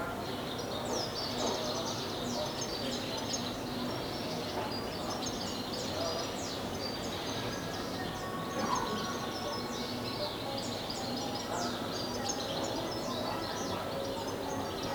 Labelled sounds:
European Goldfinch (Carduelis carduelis)
- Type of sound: song